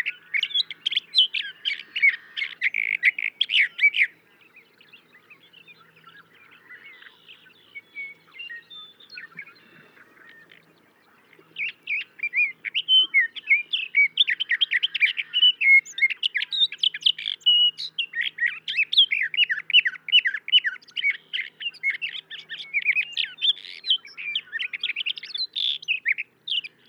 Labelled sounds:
Sage Thrasher (Oreoscoptes montanus)
- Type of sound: song